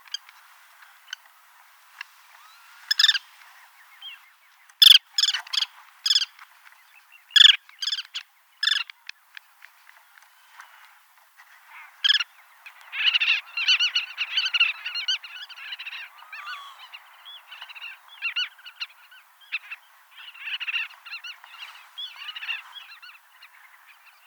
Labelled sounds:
Collared Pratincole (Glareola pratincola)